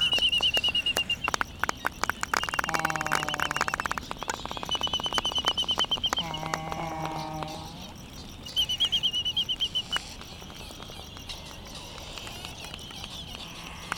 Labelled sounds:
Laysan Albatross (Phoebastria immutabilis)